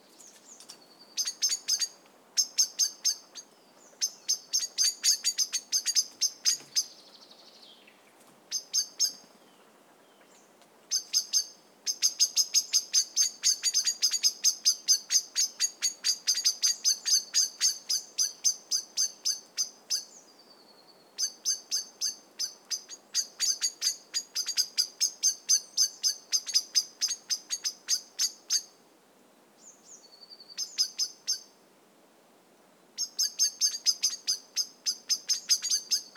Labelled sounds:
Common Blackbird (Turdus merula)